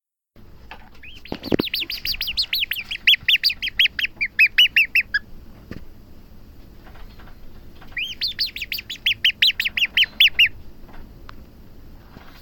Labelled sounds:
Wilson's Storm Petrel (Oceanites oceanicus)
- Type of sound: alarm call, call
- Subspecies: chilensis
- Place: Drake passage, Argentina
- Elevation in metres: 0
- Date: 2022-02-22 09:00
- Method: field recording, in the hand
- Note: Bird found on the ship. We left Ushuaia the previous day, so this bird probably arrived on board when we sailed throught he channels or close to the coast. Wing chord: 136mm. Probably chilensis subspecies by location, small size, mottled white on the belly, pale underwing